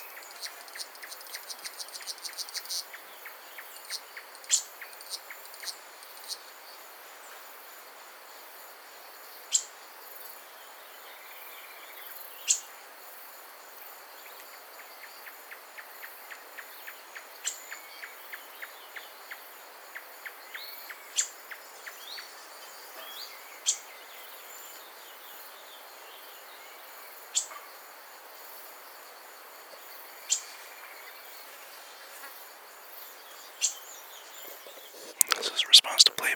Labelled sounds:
Connecticut Warbler (Oporornis agilis)
- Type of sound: call